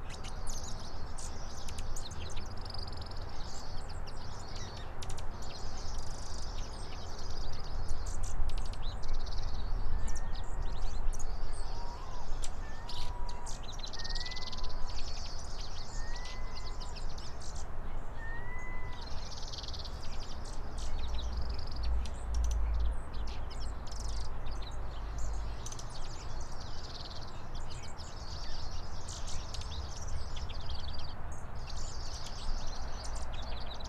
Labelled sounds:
Dark-eyed Junco (Junco hyemalis)